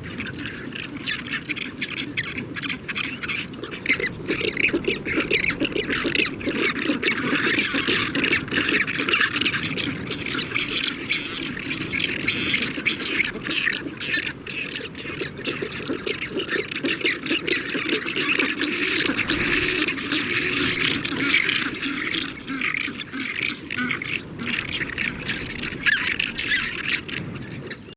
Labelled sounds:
Southern Rockhopper Penguin (Eudyptes chrysocome)
- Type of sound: call